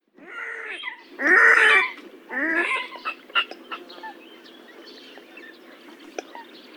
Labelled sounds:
Red-necked Grebe (Podiceps grisegena)
- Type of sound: song
- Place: Comuna Maliuc, Județul Tulcea, Romania
- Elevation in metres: 0
- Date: 2014-06-26 13:00
- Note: One bird is hidden in a large reed bed